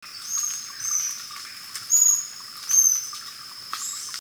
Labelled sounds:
Saw-billed Hermit (Ramphodon naevius)
- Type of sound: call
- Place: Ubatuba, SP. Folha Seca, Brazil
- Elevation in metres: 10
- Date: 2019-05-04 05:30
- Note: GLOBAL BIGDAY - FCF 2669